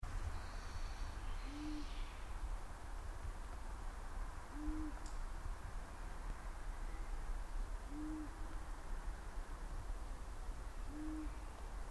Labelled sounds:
Long-eared Owl (Asio otus)
- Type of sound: song
- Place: Naturpark Stromberg-Heuchelberg, Baden-Württemberg, Germany
- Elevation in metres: 340
- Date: 2014-03-04
- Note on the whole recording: Late dusk